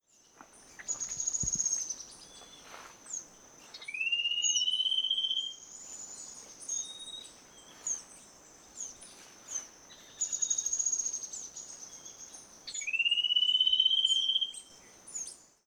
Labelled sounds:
Plain Xenops (Xenops minutus)
- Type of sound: call
- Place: San Lorenzo, Tarrazu, San José, Costa Rica
- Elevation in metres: 600
- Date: 2020-05-09 10:30